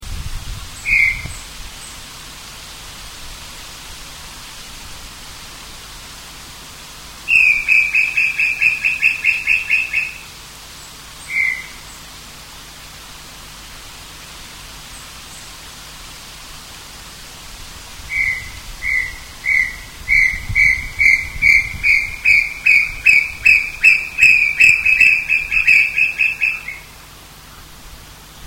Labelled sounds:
Brown Tinamou (Crypturellus obsoletus)
- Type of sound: song
- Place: Parque do Zizo, Sao Paulo State, Brazil
- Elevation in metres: 630
- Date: 2005-11-26 9:00
- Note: two individuals counter-singing. They repeated this many days